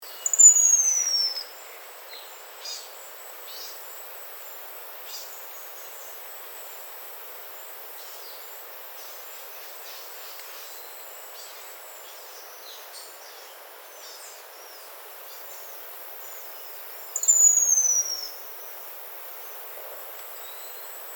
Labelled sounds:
Red-capped Manakin (Ceratopipra mentalis)
- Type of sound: song
- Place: Panama Pipeline Road, Colon, Panama
- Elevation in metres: 50
- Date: 2009-03-19 09:10